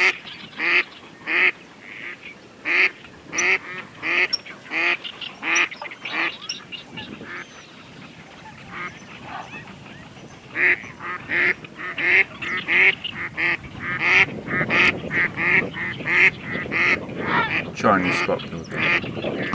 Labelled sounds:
Eastern Spot-billed Duck (Anas zonorhyncha)
- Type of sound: call